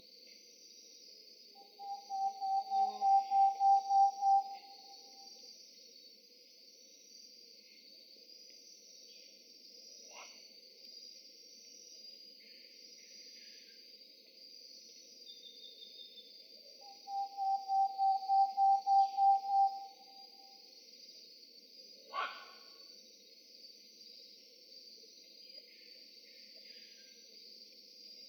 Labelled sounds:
Thrush-like Antpitta (Myrmothera campanisona)
- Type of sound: song
- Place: Manaus, Amazonas, Brazil
- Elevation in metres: 100
- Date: 2013-05-09 08:45